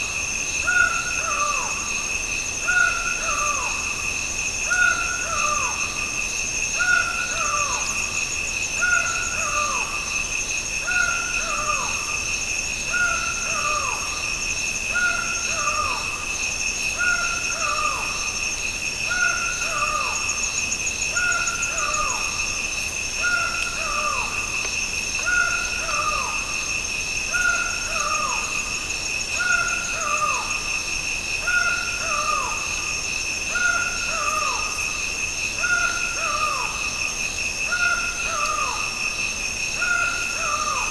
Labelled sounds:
Laughing Falcon (Herpetotheres cachinnans)
- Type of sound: song